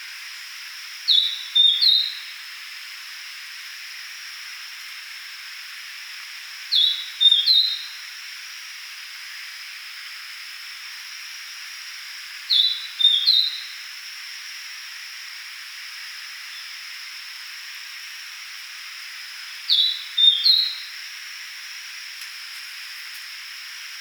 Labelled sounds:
Neumann's Warbler (Urosphena neumanni)
- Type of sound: call